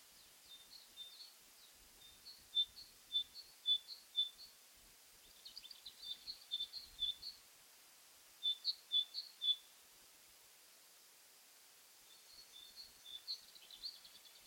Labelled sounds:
Semicollared Flycatcher (Ficedula semitorquata)
- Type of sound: song